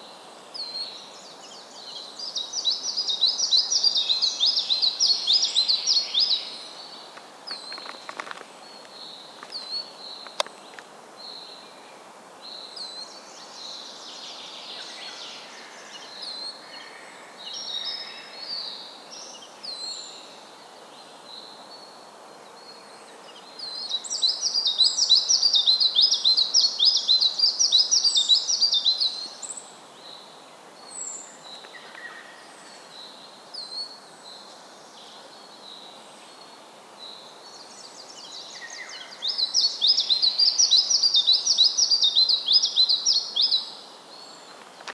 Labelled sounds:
Common Chiffchaff (Phylloscopus collybita)
- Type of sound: song